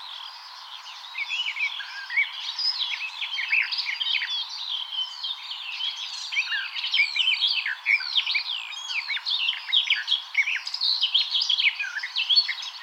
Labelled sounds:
Garden Warbler (Sylvia borin)
- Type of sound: song